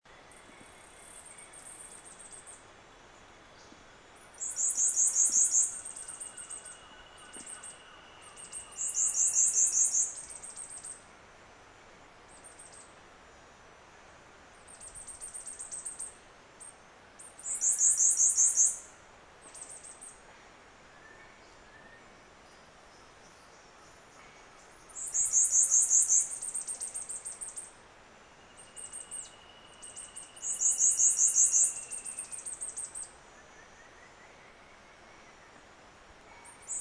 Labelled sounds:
Temminck's Seedeater (Sporophila falcirostris)
- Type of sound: song
- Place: RPPN Serra Bonita, Camacan, BA, Brazil
- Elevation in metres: 800
- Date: 2009-10-05